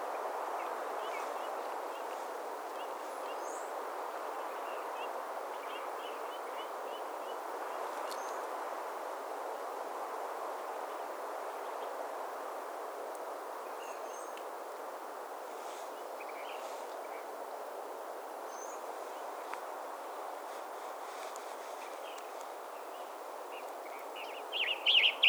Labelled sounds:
Western Tanager (Piranga ludoviciana)